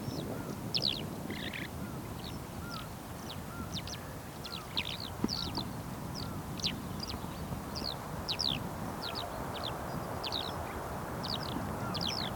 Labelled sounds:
Eurasian Skylark (Alauda arvensis)
- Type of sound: flight call
- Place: Barry's Head, Co. Cork, Ireland
- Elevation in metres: 70
- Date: 2017-10-30 11:30
- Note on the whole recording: Calls from migrating birds overhead